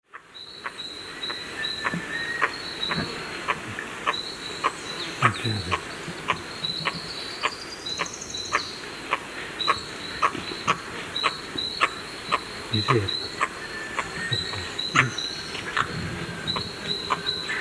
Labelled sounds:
White-throated Toucanet (Aulacorhynchus albivitta)
- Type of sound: song
- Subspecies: albivitta
- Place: Napo: 'Cabañas San Isidro', 1-2 km SW Cosanga, Ecuador
- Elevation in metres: 2100
- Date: 1995-03-12 08:30